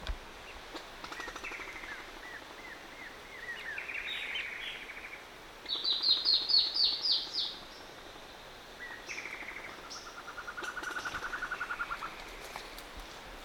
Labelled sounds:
Black-throated Antbird (Myrmophylax atrothorax)
- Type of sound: song
- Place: Baures (near El Cafetal), Itenez, Beni Department, Bolivia
- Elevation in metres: 160
- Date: 2021-05-12 07:09